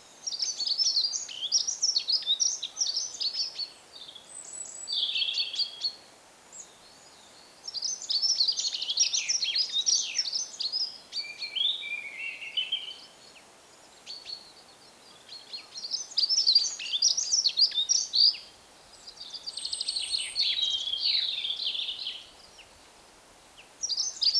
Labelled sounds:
Dunnock (Prunella modularis)
- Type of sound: song